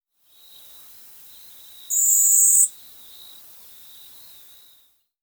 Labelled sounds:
Spotted Towhee (Pipilo maculatus)
- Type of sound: call
- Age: juvenile
- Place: Proctor Valley Rd, San Diego County, California, United States
- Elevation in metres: 170
- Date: 2023-08-01 07:20